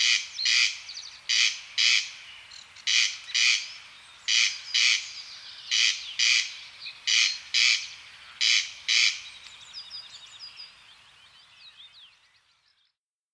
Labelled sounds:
Corn Crake (Crex crex)
- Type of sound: song